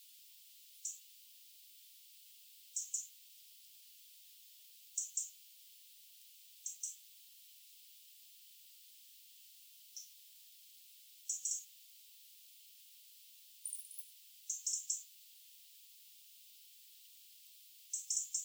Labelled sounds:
European Robin (Erithacus rubecula)
- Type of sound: call